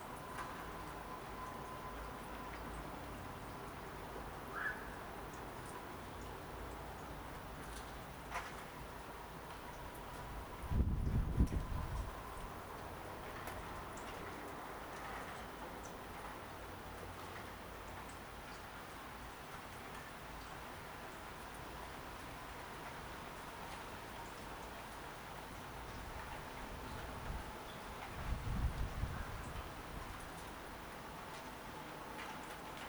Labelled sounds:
Black-crowned Night Heron (Nycticorax nycticorax)